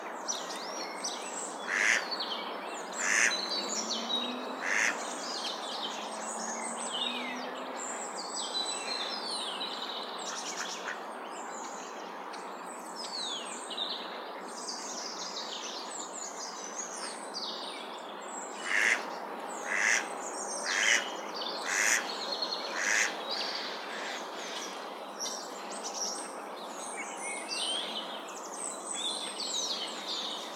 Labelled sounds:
Mallard (Anas platyrhynchos)
- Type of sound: song
- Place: Bobingen / Schwettinger -in Bayern, Germany
- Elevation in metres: 516
- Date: 2018-10-13
- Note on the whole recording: in a park in residential area (short walk now) -- ...(with great lawn areas ...very nice vegetables-gardens)...walking on short heading north at the creek SINGOLD. ---- ((in the park area are very nice birds .. the birds are partly day-guests of the 2 km away {not so large} mixed forest)). here: day/time: Saturday13.10.2018...at morning a.m..MEZ place: (( KUSApark-north-µµ3 )) ... [month10!!-year2018-walks-µ] all birds of this park-stroll 13.10.18 hear here . Plus some other walks in October 2018 see here